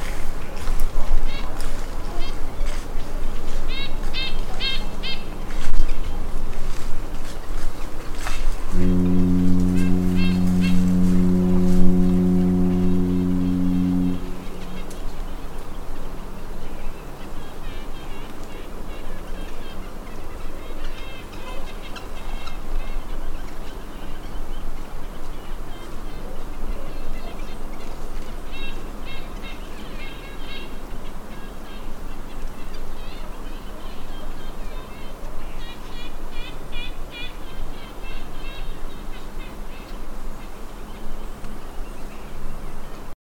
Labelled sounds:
Red-breasted Nuthatch (Sitta canadensis)
- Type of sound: call